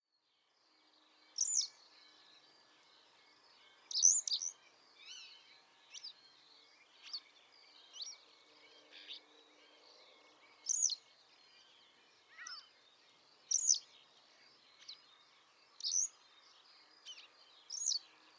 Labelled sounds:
Western Yellow Wagtail (Motacilla flava)
- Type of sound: song
- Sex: male
- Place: Arrondissement des Sables-d'Olonne (near La Barre-de-Monts), Vendée, Pays de la Loire, le Champ Fourny, France
- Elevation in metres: 0
- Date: 2021-04-21 10:03